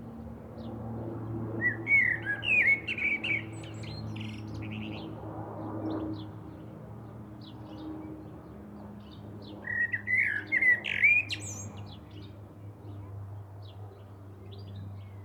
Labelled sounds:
Common Blackbird (Turdus merula)
- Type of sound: song